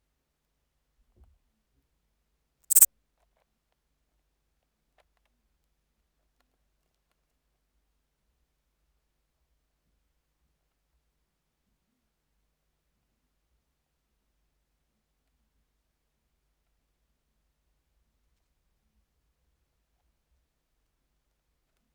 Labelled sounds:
Pholidoptera femorata
- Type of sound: calling song
- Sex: male
- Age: adult
- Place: (Basilicata) Lago di Acerenza, 12VI2010 loc1, Italy
- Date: 2010-06-21 20:01
- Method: studio recording